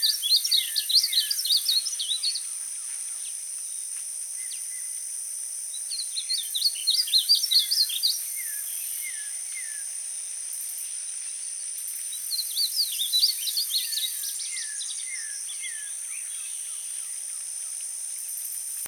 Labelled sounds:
Painted Bunting (Passerina ciris)
- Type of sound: song